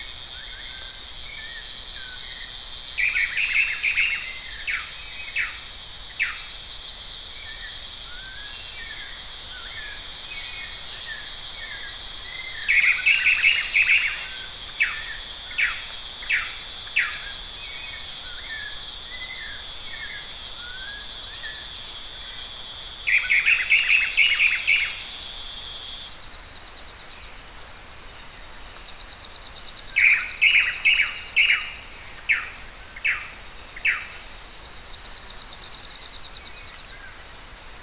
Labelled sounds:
Blue Manakin (Chiroxiphia caudata)